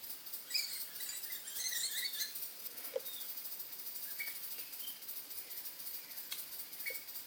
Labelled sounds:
Brown-crested Flycatcher (Myiarchus tyrannulus)
- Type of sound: call, song
- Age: adult
- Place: Sinop, Cascalheiras - Mato Grosso, Brazil
- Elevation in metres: 340
- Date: 2022-09-18 10:00
- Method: in the hand